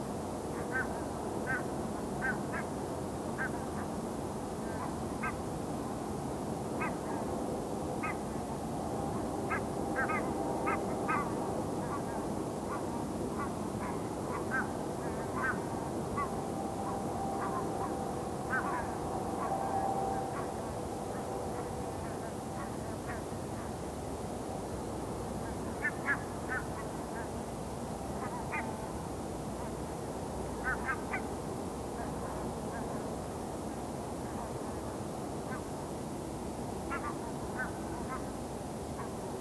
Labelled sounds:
Barnacle Goose (Branta leucopsis)
- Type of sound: nocturnal flight call
- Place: Amersfoort, Amersfoort, Utrecht, Netherlands
- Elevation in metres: 30
- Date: 2021-04-01 03:21